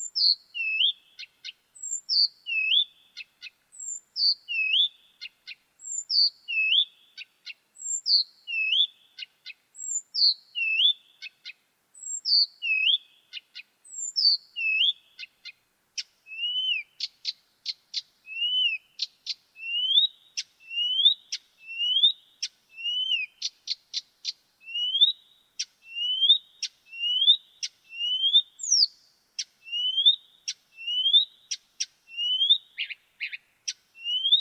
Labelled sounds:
Blyth's Reed Warbler (Acrocephalus dumetorum)
- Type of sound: song